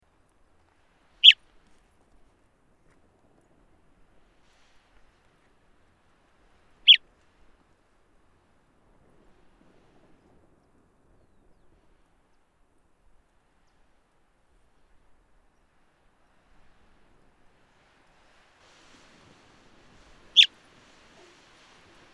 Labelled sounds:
Patagonian Mockingbird (Mimus patagonicus)
- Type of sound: call
- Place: Sierra Baguales, XII Region, Chile
- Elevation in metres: 400
- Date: 2011-10-28 15:00
- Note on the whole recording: natural vocalization; lots of wind noise in the background later in the cut